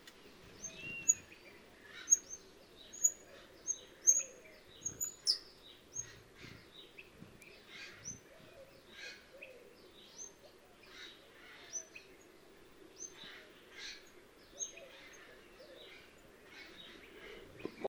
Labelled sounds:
Blue-throated Mountaingem (Lampornis clemenciae)
- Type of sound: call